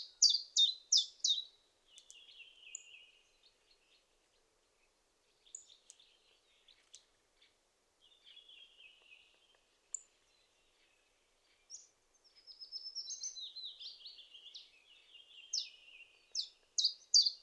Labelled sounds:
Common Chiffchaff (Phylloscopus collybita)
- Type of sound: song